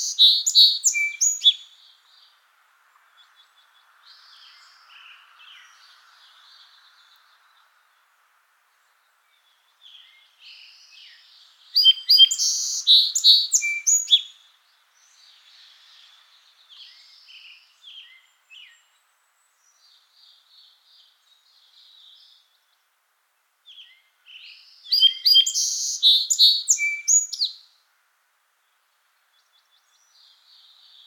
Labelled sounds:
Song Sparrow (Melospiza melodia)
- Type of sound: song